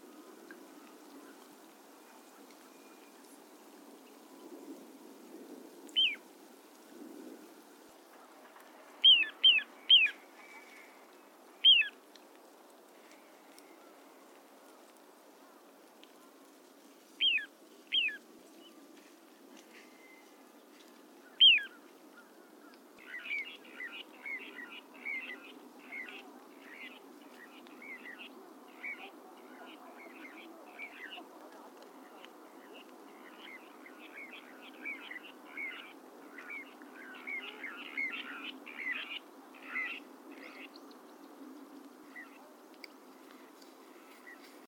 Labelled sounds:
Little Ringed Plover (Charadrius dubius)
- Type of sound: call